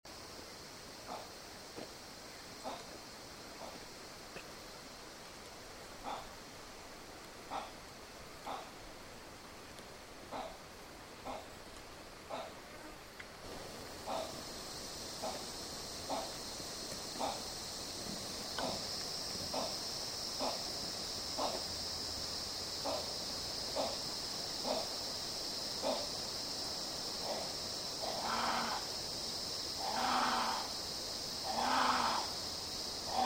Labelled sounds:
Buff-headed Coucal (Centropus milo)
- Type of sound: call
- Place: Mt Austen, Guadalcanal, Solomon Islands
- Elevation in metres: 380
- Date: 2014-09-19 09:30
- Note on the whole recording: Three types of call noted, two of them here and with the deep almost infrasonic hoots to follow on another cut